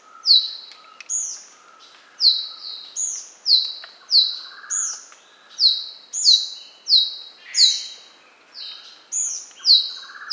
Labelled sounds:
Bornean Whistler (Pachycephala hypoxantha)
- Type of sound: song